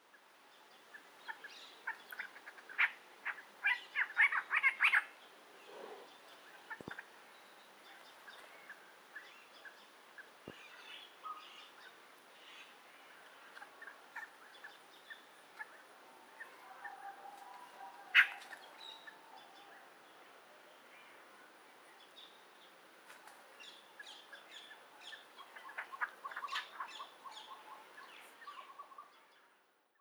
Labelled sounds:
Yellow-throated Leaflove (Atimastillas flavicollis)
- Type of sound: call, song
- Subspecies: flavicollis
- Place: Le Firdou, Kolda, Casamance, Senegal
- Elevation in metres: 10
- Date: 2017-05-17 18:15